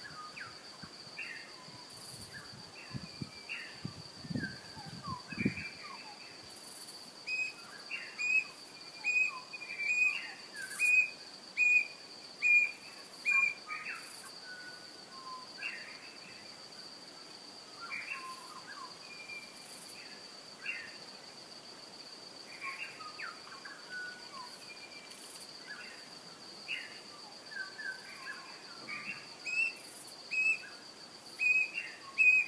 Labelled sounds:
Brush Cuckoo (Cacomantis variolosus)
- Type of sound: call